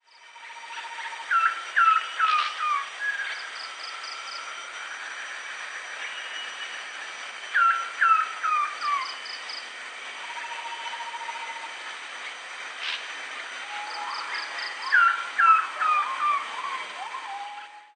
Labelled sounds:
Cinnamon-rumped Trogon (Harpactes orrhophaeus)
- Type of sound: song
- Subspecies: orrhophaeus
- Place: Johor, Panti Forest Reserve, Bunker Trail, Malaysia
- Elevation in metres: 10
- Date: 2012-09-09 08:30